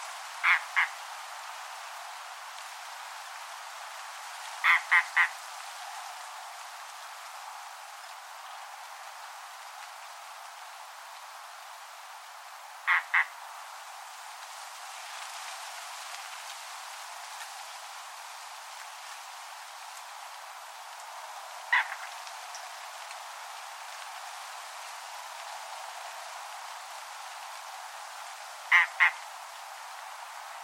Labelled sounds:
Mangrove Cuckoo (Coccyzus minor)
- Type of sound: call
- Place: Layton, Monroe County, Florida, United States
- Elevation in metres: 0
- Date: 2019-02-10 09:00